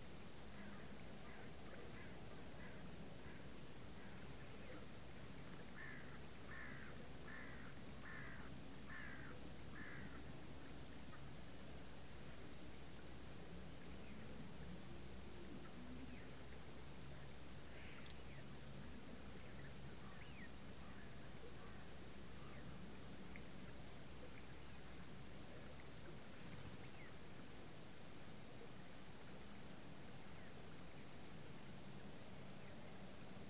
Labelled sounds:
Song Thrush (Turdus philomelos)